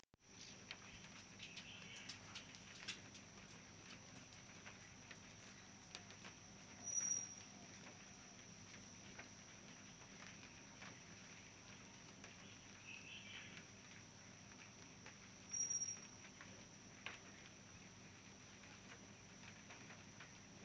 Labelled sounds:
Malabar Whistling Thrush (Myophonus horsfieldii)
- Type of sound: call, song
- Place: Bardez (near Penha de França), North Goa, Goa, India
- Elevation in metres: 40
- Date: 2018-11-19 06:53